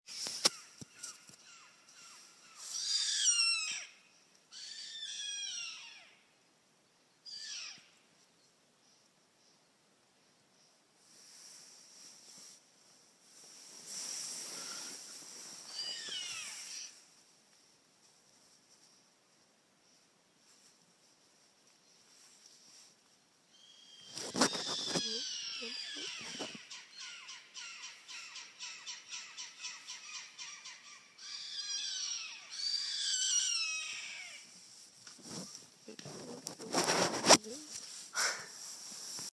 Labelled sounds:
Chimango Caracara (Milvago chimango)
- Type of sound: call
- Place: Ushuaia, Ushuaia, Tierra del Fuego, Argentina
- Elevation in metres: 20
- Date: 2015-01-19 06:00
- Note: This is a small flock of birds flying around our campsite right around dawn. They would do this pretty much every morning, flying around the tops of the trees and making a huge racket. Closest birds are probably within 20m